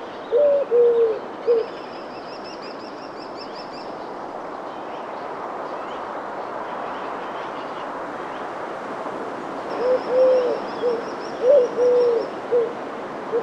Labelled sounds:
Eurasian Collared Dove (Streptopelia decaocto)
- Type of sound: song